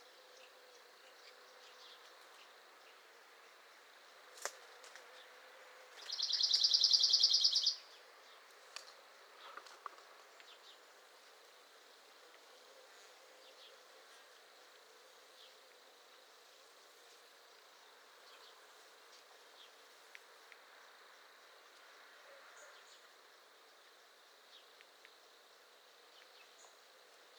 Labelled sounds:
Cirl Bunting (Emberiza cirlus)
- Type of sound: song